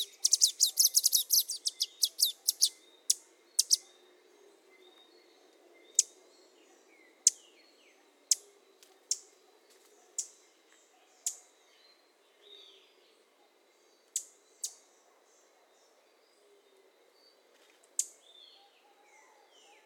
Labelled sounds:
St. Lucia Warbler (Setophaga delicata)
- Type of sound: begging call